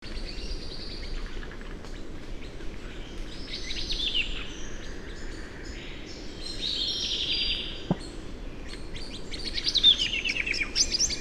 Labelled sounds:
Bridled Honeyeater (Bolemoreus frenatus)
- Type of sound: song
- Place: Mt Lewis, Atherton Tableland, Qld, Australia
- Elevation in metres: 1000
- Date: 2011-11-08 09:00